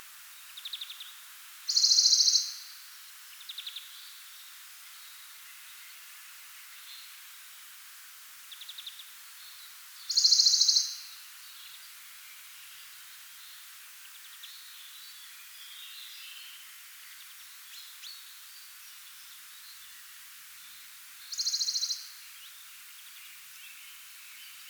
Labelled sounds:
Western Bonelli's Warbler (Phylloscopus bonelli)
- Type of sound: song
- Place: Arrondissement de Poitiers (near Saint-Georges-lès-Baillargeaux), Vienne, Nouvelle-Aquitaine, France
- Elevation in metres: 130
- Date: 2023-04-29 09:15